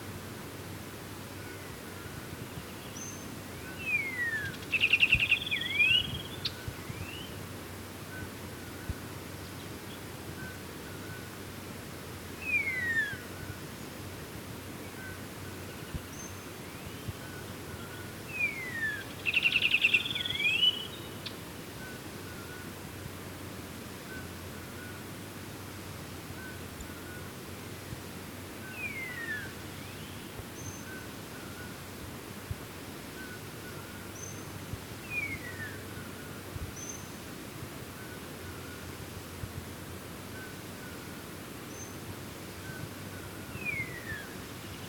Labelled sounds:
Black-winged Saltator (Saltator atripennis)
- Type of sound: song